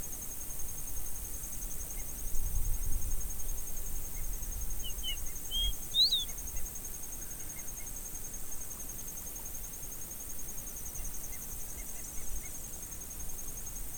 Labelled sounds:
Ibera Seedeater (Sporophila digiacomoi)